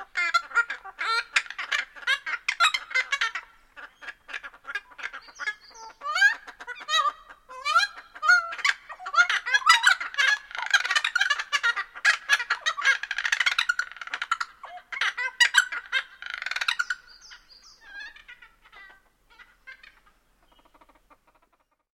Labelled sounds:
Noisy Friarbird (Philemon corniculatus)